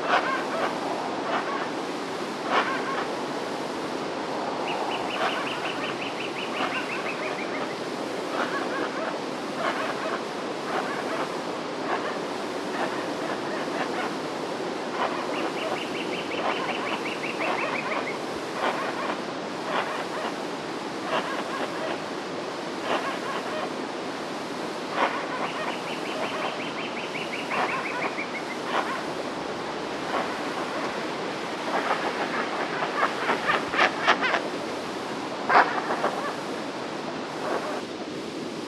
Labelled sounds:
Dusky-legged Guan (Penelope obscura)